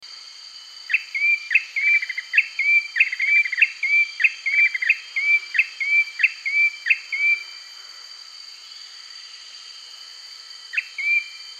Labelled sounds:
Rufous-tailed Tailorbird (Orthotomus sericeus)
- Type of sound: song
- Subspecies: hesperius
- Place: Johor, Panti Forest Reserve, Bunker Trail, c.1km, Malaysia
- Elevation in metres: 30
- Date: 2013-03-23 08:25